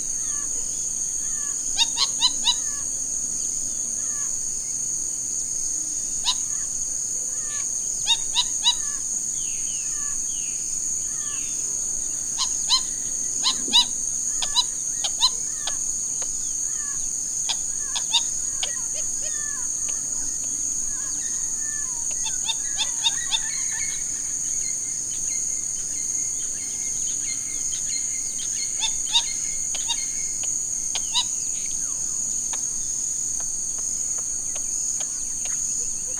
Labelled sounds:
Wattled Jacana (Jacana jacana)